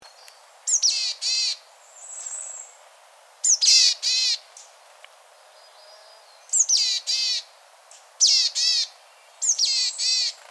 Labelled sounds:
Boreal Chickadee (Poecile hudsonicus)
- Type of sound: call
- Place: East Inlet Road, Coos Co., New Hampshire, United States
- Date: 2008-06-24 06:50
- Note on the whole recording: calls from a pair near a nest